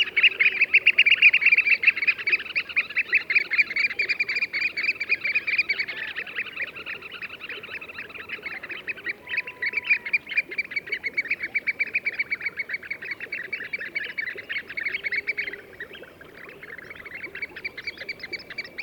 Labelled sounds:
Eurasian Oystercatcher (Haematopus ostralegus)
- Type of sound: piping display